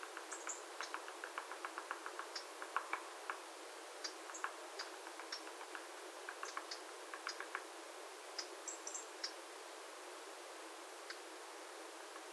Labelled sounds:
Great Spotted Woodpecker (Dendrocopos major)